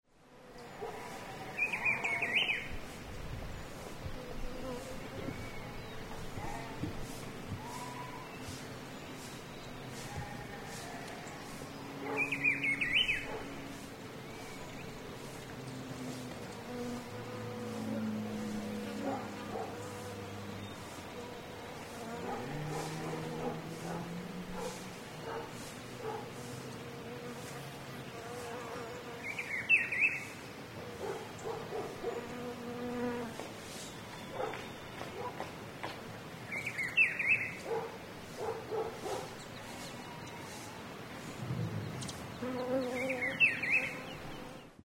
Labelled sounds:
Rufous-browed Peppershrike (Cyclarhis gujanensis)
- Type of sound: song
- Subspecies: flaviventris
- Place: Las Cumbres, Guatemala
- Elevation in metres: 1700
- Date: 2011-05-11 08:00